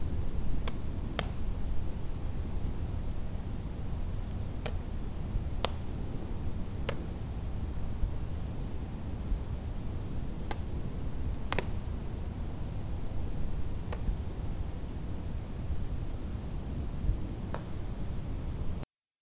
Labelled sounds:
Long-eared Owl (Asio otus)
- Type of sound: wing claps by two birds
- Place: Tübingen (near Rottenburg am Neckar), Tübingen, Baden-Württemberg, Germany
- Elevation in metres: 500
- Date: 2015-02-19 18:30